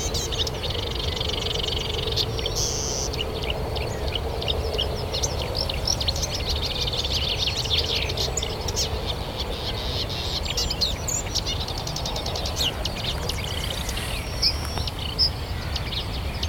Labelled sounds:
Marsh Warbler (Acrocephalus palustris)
- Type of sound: song